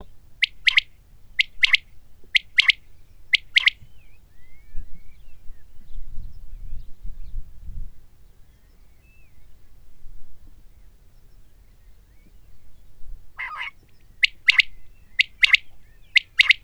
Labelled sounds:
Common Quail (Coturnix coturnix)
- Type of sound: song
- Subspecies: conturbans
- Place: Canada dos Compridos, Angra do Heroísmo, Azores, Portugal
- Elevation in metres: 300
- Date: 2023-06-19 13:17